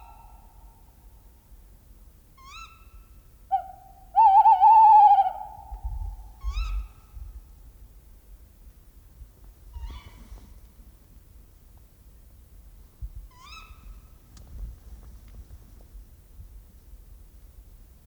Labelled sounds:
Tawny Owl (Strix aluco)